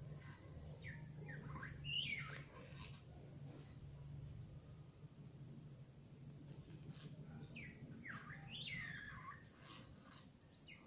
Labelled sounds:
Satin Bowerbird (Ptilonorhynchus violaceus)
- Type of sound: song